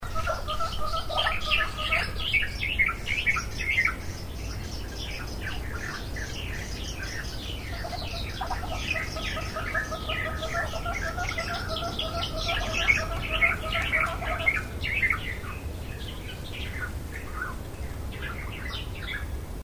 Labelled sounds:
White-crested Helmetshrike (Prionops plumatus)
- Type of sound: call
- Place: Blue Canyon Conservancy, South Africa
- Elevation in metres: 523
- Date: 2010-03-12 06:00